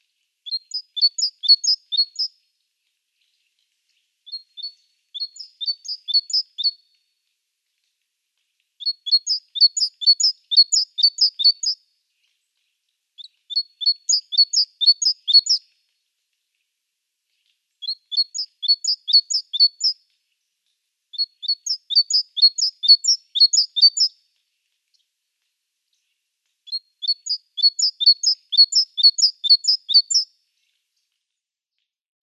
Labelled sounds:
Great Tit (Parus major)
- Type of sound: song